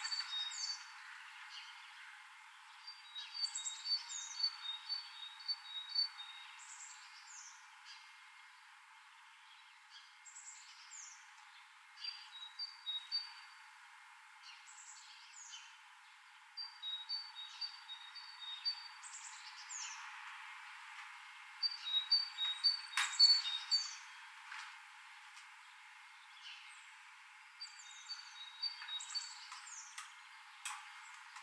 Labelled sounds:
Great Tit (Parus major)
- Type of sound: call